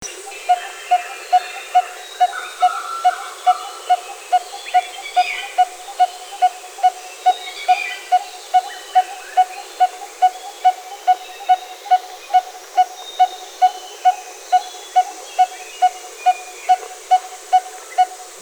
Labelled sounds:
Malabar Barbet (Psilopogon malabaricus)
- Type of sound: call
- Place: Tambdi Surla, Bhagwan Mahaveer Wildlife Sanctuary, Goa, India
- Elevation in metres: 190
- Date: 2009-05-05 07:35